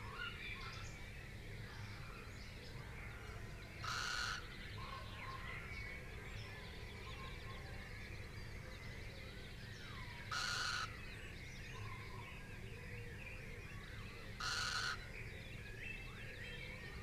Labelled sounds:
Little Owl (Athene noctua)
- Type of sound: call